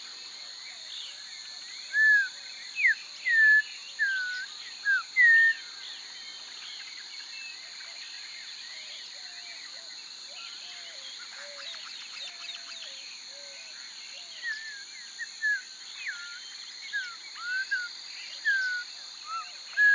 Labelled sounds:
Audubon's Oriole (Icterus graduacauda)